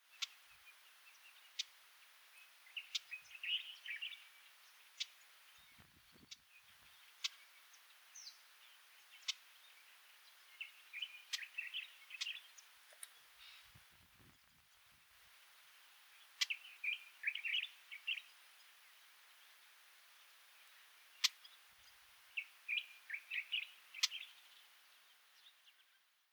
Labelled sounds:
Eastern Olivaceous Warbler (Iduna pallida)
- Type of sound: call
- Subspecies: reiseri
- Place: Guereo, Thiès, Senegal
- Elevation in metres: 0
- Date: 2016-03-19 08:00